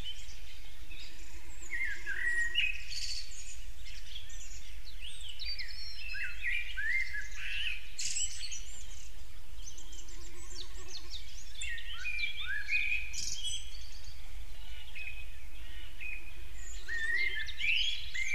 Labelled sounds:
Common Blackbird (Turdus merula)
- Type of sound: song